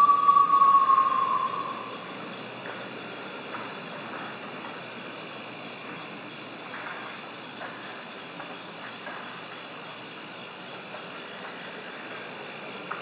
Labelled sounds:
Philippine Megapode (Megapodius cumingii)
- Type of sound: song